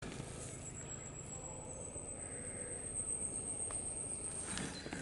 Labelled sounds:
Asian Stubtail (Urosphena squameiceps)
- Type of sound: song
- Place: mount Takao, Tōkyō-to, Japan
- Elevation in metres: 400
- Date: 2018-05-28 14:06
- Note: Part of a longer recording (with the presumed Eurasian Jay)